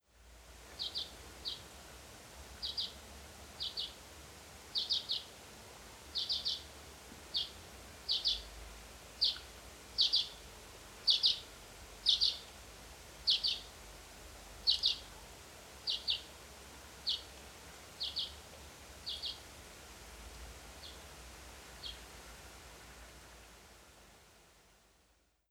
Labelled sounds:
Common Redpoll (Acanthis flammea)
- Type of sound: call
- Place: Bådahällan, Umeå Municipality, Västerbotten County, Sweden
- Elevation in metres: 0
- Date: 2023-01-02 11:00
- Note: SNR 34dB (ISO/ITU)